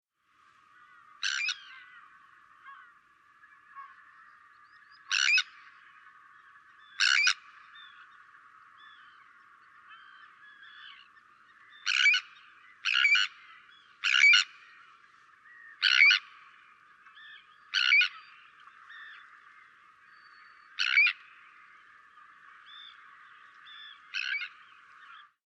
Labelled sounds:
Sandwich Tern (Thalasseus sandvicensis)
- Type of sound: call
- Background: Visdief)
- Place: Voorhaven Zeebrugge, West-Vlaanderen, Belgium
- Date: 2007-05-20 09:20
- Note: In flight, flying back to breeding colony with small fish in its bill